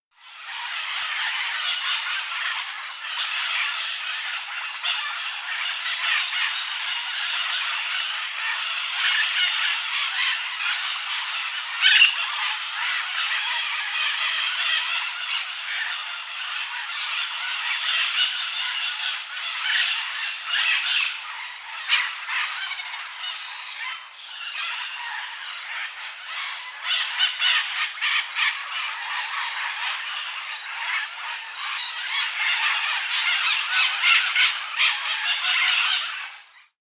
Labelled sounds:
White-eyed Parakeet (Psittacara leucophthalmus)
- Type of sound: call
- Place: Pantiacolla Lodge, Madre de Dios, Peru
- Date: 2009-07-26 16:30
- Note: ID certainty 100%. (Archiv. tape 545 side A track 12 seq. A)